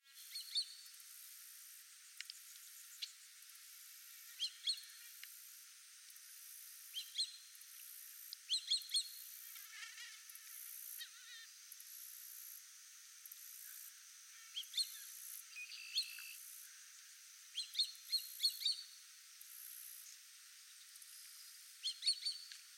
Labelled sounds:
Swallow-tailed Kite (Elanoides forficatus)
- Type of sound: flight call
- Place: McClellanville, Charleston County, South Carolina, United States
- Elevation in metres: 20
- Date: 2016-07-11 10:30
- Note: One of 6 birds circling over marsh. Flying about 30m up, calling, and chasing each other